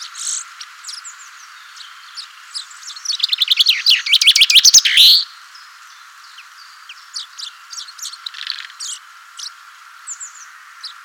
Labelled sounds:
Common Chaffinch (Fringilla coelebs)
- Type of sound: song, subsong
- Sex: male
- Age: adult
- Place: Tombeek Heide, Belgium
- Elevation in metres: 80
- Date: 2021-03-24 15:00